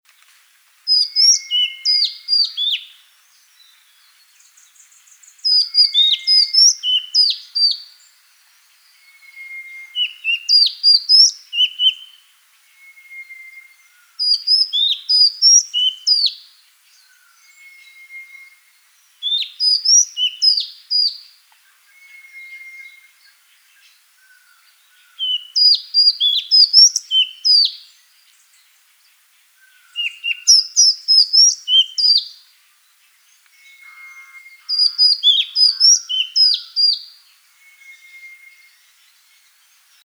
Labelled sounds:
Madagascar Magpie-Robin (Copsychus albospecularis)
- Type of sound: song
- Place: Berenty Private Reserve, Madagascar
- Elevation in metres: 30
- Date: 2012-11-12